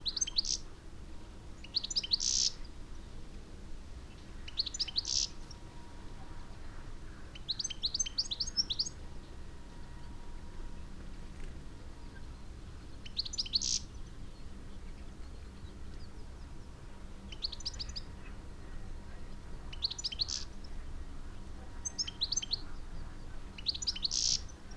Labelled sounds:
European Goldfinch (Carduelis carduelis)
- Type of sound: call, flight call
- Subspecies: carduelis
- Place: Ryedale District, (near Helperthorpe), North Yorkshire, England, United Kingdom
- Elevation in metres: 80
- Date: 2019-07-28 05:35
- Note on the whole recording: Goldfinch call ... song ... not filtered ... SASS on tripod ... background noise